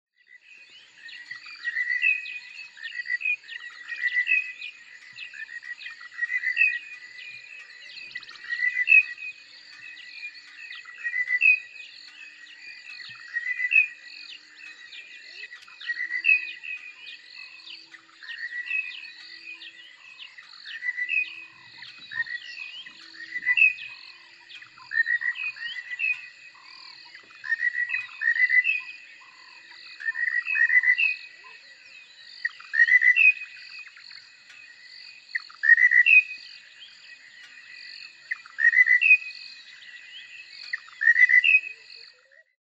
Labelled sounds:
Monotonous Lark (Mirafra passerina)
- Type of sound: song
- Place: Punda Maria area, Kruger National Park, Limpopo, South Africa
- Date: 2013-02-08 06:00